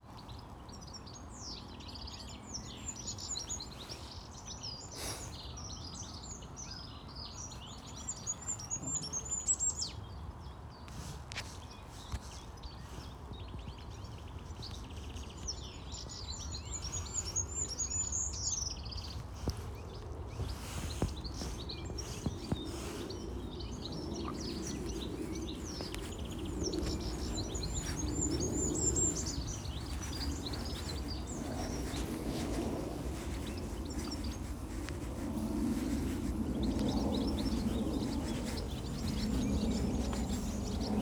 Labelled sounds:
Goldcrest (Regulus regulus)
- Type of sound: call, song
- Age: adult
- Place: Apex Lake (near Burnham-on-Sea), Somerset, England, United Kingdom
- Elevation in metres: 10
- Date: 2023-04-21 14:51